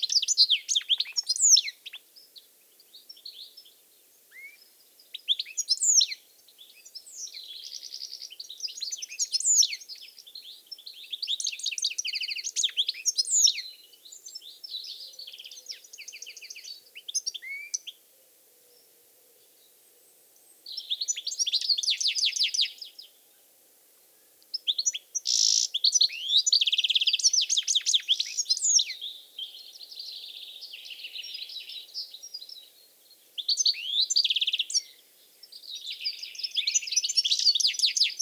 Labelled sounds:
European Goldfinch (Carduelis carduelis)
- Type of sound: song